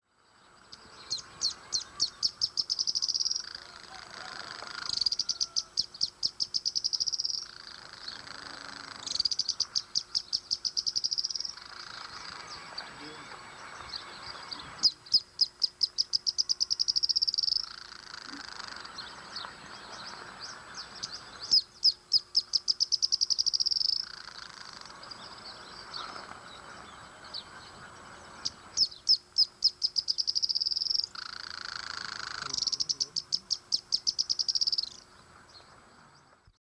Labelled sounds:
Straight-billed Reedhaunter (Limnoctites rectirostris)
- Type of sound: song
- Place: near Reserva Biológica do Mato Grande - Arroio Grande, Rio Grande do Sul, Brazil
- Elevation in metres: 0
- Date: 2008-08-23 06:54